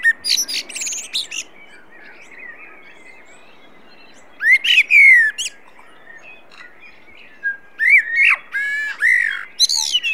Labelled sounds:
Common Blackbird (Turdus merula)
- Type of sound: song